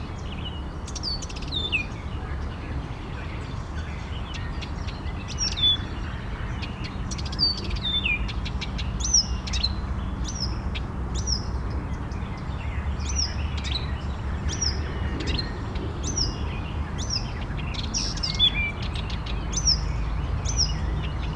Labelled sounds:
Blyth's Reed Warbler (Acrocephalus dumetorum)
- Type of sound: song